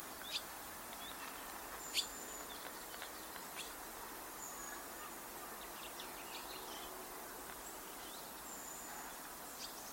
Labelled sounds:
Barn Swallow (Hirundo rustica)
- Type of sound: flight call
- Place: Estuário do Âncora, Caminha, Viana do Castelo, Portugal
- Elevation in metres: 0
- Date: 2022-08-07 10:25